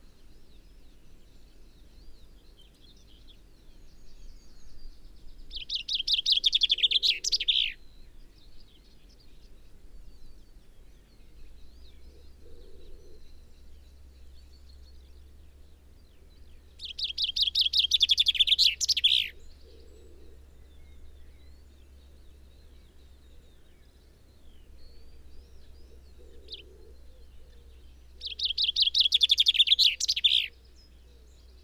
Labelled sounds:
Common Chaffinch (Fringilla coelebs)
- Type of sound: song